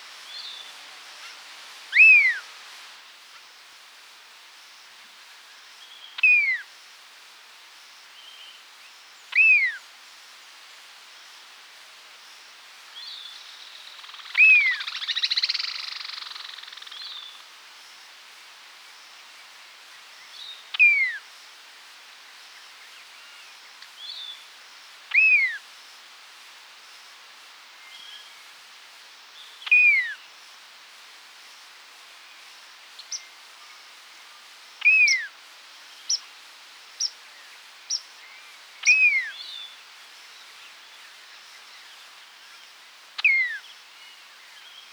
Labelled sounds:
Large Elaenia (Elaenia spectabilis)
- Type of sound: call